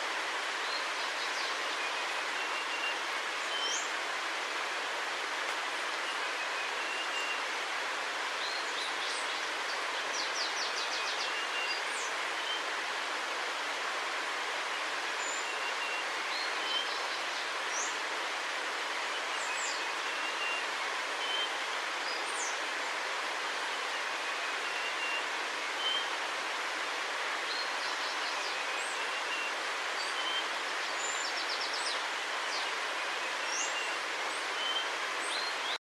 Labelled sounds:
Grey-browed Brushfinch (Arremon assimilis)
- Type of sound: song